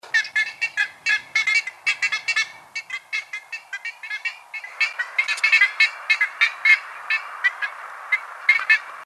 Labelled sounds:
Black-faced Ibis (Theristicus melanopis)
- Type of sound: call
- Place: Reserva Natural Urbana Cotesma, San Martín de Los Andes, Neuquén, Argentina
- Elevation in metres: 710
- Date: 2018-07-19 16:10
- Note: DCB 749-4